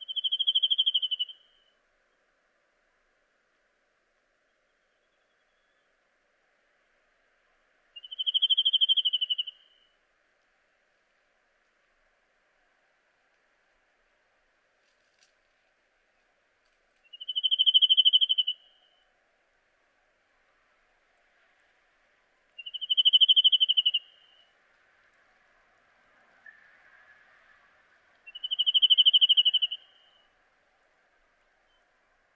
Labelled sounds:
White-browed Treecreeper (Climacteris affinis)
- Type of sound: song